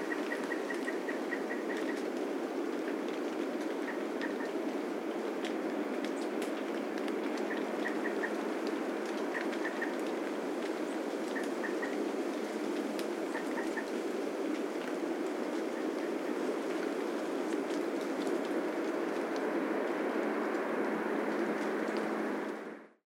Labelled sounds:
Blackish Tapaculo (Scytalopus latrans)
- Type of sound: song